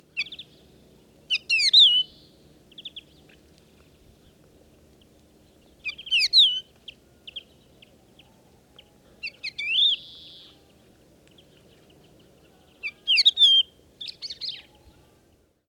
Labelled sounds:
Thekla's Lark (Galerida theklae)
- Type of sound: call
- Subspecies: ruficolor
- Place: Tafingoulte, Souss Valley, Morocco
- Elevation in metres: 750
- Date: 2014-02-28 09:43
- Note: two birds on the ground; probably this subspecies